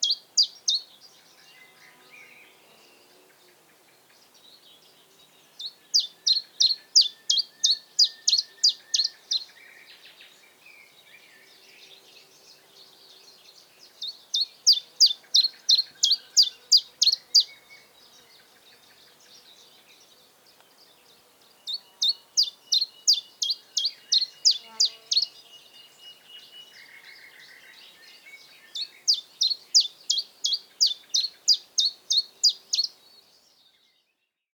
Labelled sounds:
Common Chiffchaff (Phylloscopus collybita)
- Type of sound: song